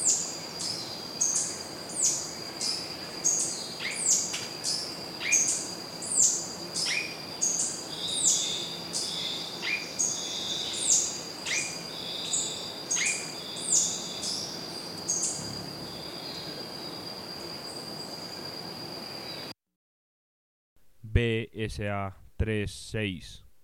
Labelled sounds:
Lazuline Sabrewing (Campylopterus falcatus)
- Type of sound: song